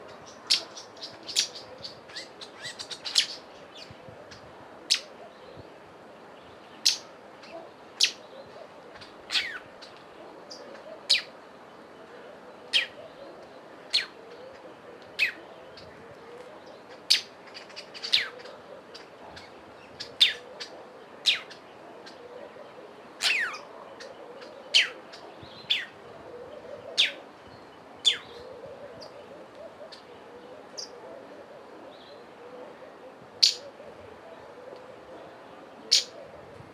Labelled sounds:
Black-backed Puffback (Dryoscopus cubla)
- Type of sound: call
- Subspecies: cubla
- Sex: female
- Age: adult
- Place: Makana Local Municipality (near Grahamstown), Western District, Eastern Cape, South Africa
- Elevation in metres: 600
- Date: 2020-03-27 09:00
- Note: Female bird seen calling from a large tree in a suburban garden in early autumn